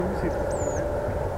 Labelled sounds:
Red-throated Pipit (Anthus cervinus)
- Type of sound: flight call
- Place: Yotvata, Southern circular field, Israel
- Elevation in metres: 70
- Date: 2019-12-01 09:40